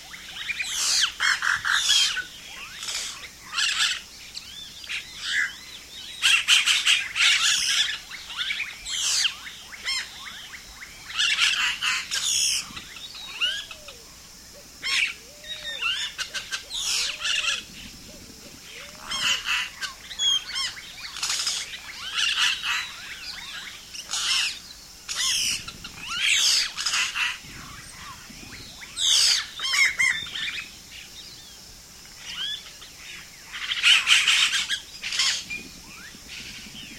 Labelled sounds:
Yellow-rumped Cacique (Cacicus cela)
- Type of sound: song